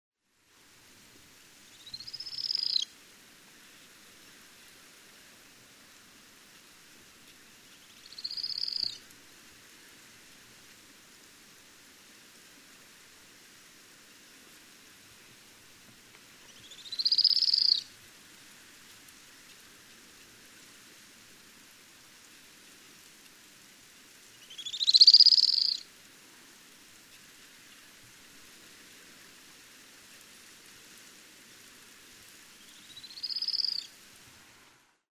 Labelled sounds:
Streak-backed Canastero (Asthenes wyatti)